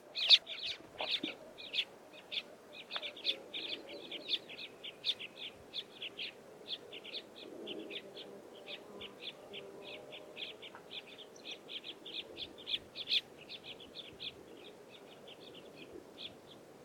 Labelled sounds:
Red-headed Finch (Amadina erythrocephala)
- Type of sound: call, flight call
- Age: adult
- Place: Makana Local Municipality, Western District, Eastern Cape, South Africa
- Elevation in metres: 650
- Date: 2021-04-03 11:30
- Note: A small flock of finches flying around and feeding on grass on the roadside on a warm calm day in late summer